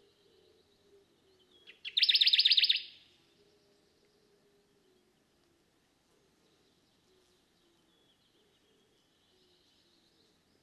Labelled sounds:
Radde's Warbler (Phylloscopus schwarzi)
- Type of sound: song